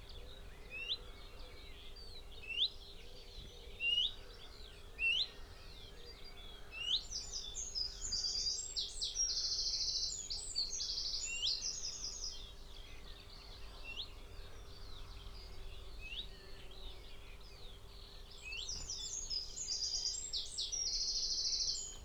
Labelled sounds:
Willow Warbler (Phylloscopus trochilus)